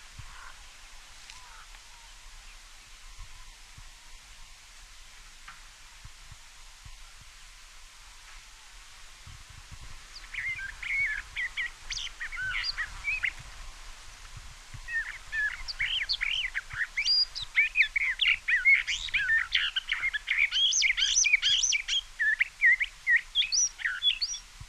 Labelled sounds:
Bendire's Thrasher (Toxostoma bendirei)
- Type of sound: song